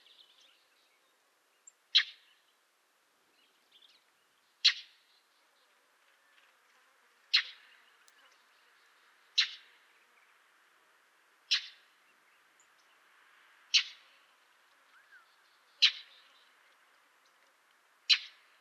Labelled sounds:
Northern Mockingbird (Mimus polyglottos)
- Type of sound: call